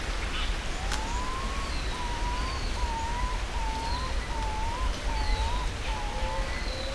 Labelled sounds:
Dwarf Fruit Dove (Ptilinopus nainus)
- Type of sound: song
- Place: Nimbokrang, Papua, Indonesia
- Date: 2010-10-28 09:19